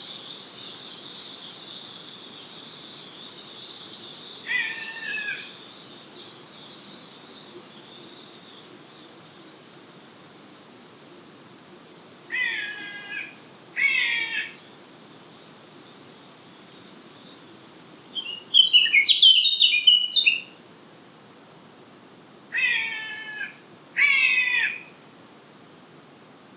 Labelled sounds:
Common Buzzard (Buteo buteo)
- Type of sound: begging call